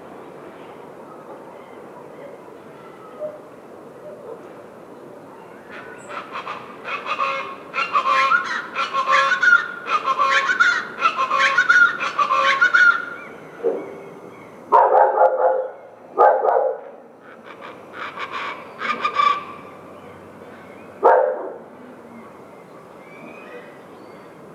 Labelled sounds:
Plain Chachalaca (Ortalis vetula)
- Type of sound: song